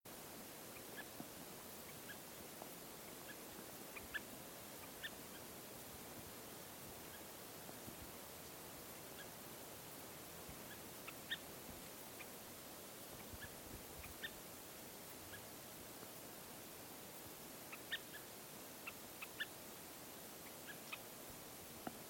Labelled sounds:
Shear-tailed Grey Tyrant (Muscipipra vetula)
- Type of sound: call
- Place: São Francisco de Paula, Rio Grande do Sul, Brazil
- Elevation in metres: 850
- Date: 2018-08-02 10:30